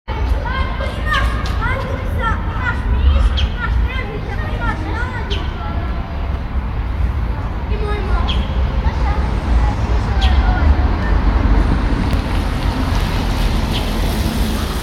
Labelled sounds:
Syrian Woodpecker (Dendrocopos syriacus)
- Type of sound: call
- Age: adult
- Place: Slavonski Brod, Grad Slavonski Brod, Brodsko-posavska županija, Croatia
- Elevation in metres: 90
- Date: 2023-03-03 15:30
- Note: habitat: apartment buildings complex with trees: calling high from the top of a Maple tree